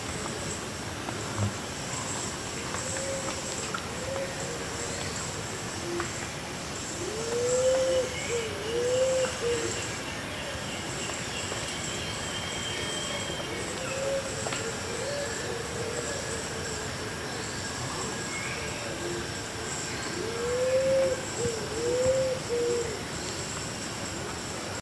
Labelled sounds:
Orange-bellied Fruit Dove (Ptilinopus iozonus)
- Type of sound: song